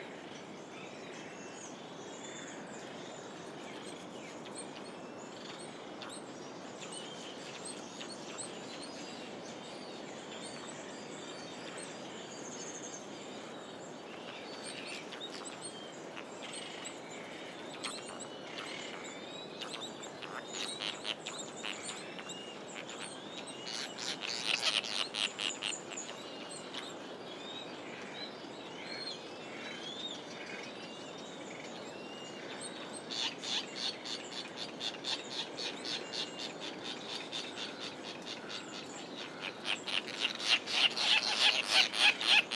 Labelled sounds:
White Tern (Gygis alba)
- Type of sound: call